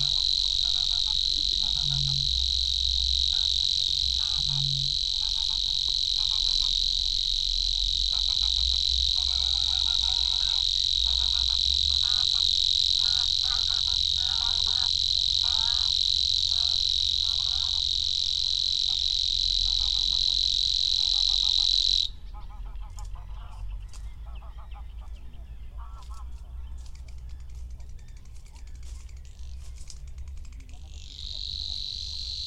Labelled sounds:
Savi's Warbler (Locustella luscinioides)
- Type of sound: song